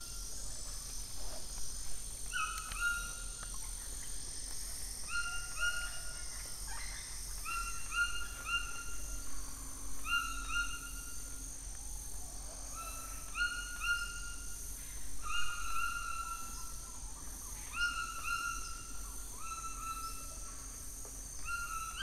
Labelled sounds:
White-throated Toucan (Ramphastos tucanus)
- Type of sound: song
- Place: Sinchichicta 2, Orellana, Ecuador
- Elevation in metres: 220
- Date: 2014-08-09 08:00